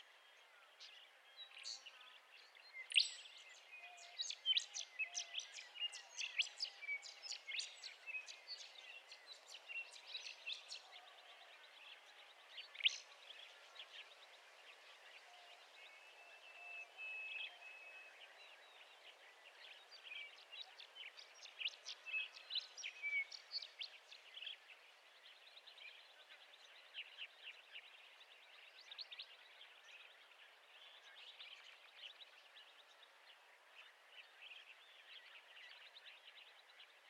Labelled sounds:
Rufous Songlark (Cincloramphus mathewsi)
- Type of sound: song